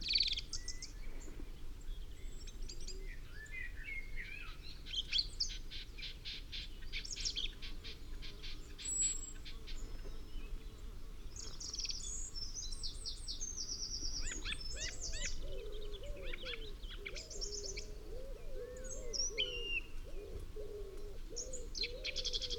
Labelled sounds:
Song Thrush (Turdus philomelos)
- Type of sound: song